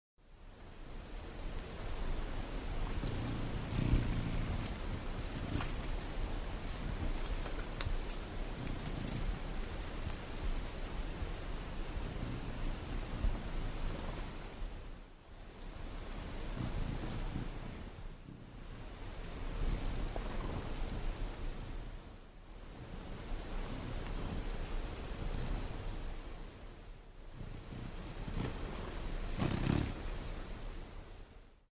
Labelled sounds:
Velvet-purple Coronet (Boissonneaua jardini)
- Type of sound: call
- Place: Esmeraldas: San Vicente Alto, Cordillera de Lachas, Cotacachi-Cayapas Ecological Reserve, Ecuador
- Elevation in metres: 1750